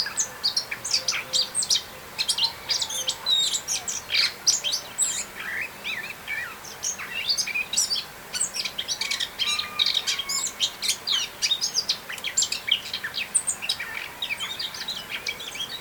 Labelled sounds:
Eurasian Blackcap (Sylvia atricapilla)